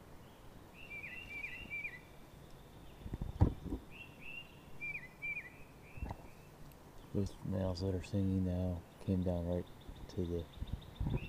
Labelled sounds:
Tufted Titmouse (Baeolophus bicolor)
- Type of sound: call